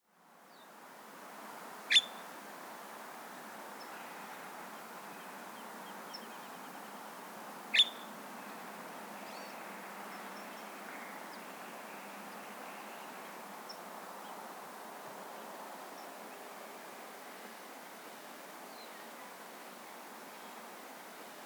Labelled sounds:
California Thrasher (Toxostoma redivivum)
- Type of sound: Chweek, call
- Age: adult
- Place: Morro Bay, San Luis Obispo County, California, United States
- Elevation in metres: 50
- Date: 2021-07-29 18:39
- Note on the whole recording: Bird originally calling from a low bush, but flew up higher onto a branch of a dead tree. A second thrasher is also heard calling “chweet” a little off to the left at 1:30.0 , 1:32.9 , 1:52.9 , and 1:57.4 . (iXY Röde cardioid stereo mic, iphone 5s, Röde Rec app)